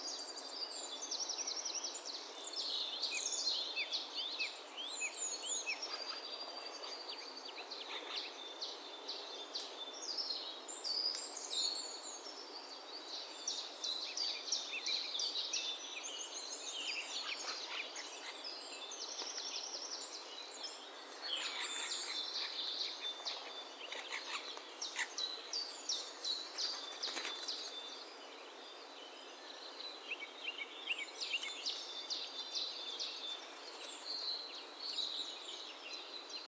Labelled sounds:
Great Spotted Woodpecker (Dendrocopos major)
- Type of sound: subsong